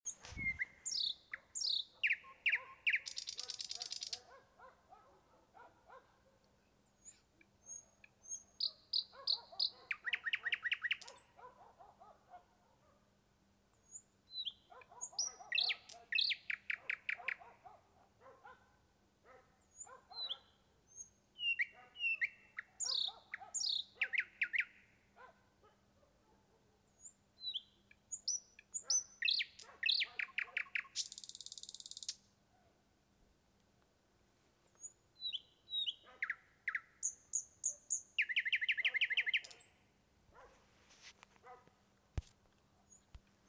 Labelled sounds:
Thrush Nightingale (Luscinia luscinia)
- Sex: male
- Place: Gmina Dębica (near Dębica), Powiat dębicki, Podkarpackie, Poland
- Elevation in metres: 190
- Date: 2022-05-21 22:30